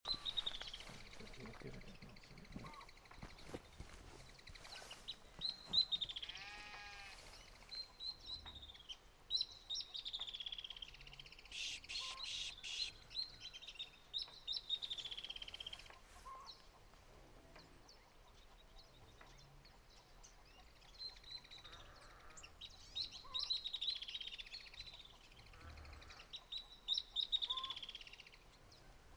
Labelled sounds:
Line-cheeked Spinetail (Cranioleuca antisiensis)
- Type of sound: song
- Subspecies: baroni
- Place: Bosque Unchog, Huanuco, Peru
- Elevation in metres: 3600
- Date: 2016-08-07 07:00
- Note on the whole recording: Recorded on the road up towards Unchog, but several km and at several 100s of elevational metres below the forest